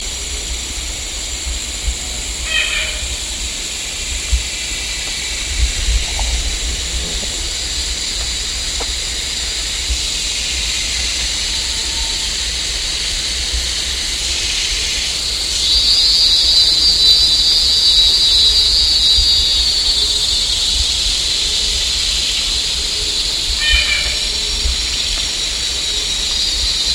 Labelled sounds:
Bornean Peacock-Pheasant (Polyplectron schleiermacheri)
- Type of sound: call
- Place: Sungai Wain Protection Forest, East Kalimantan, Borneo, Indonesia
- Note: Previously published on AVoCet as AV5518. Certainty: 100%. ID determined by: not specifically indicated; fairly similar to XC 33422. GPS: xeno-canto. Recorded December 18-19, 2001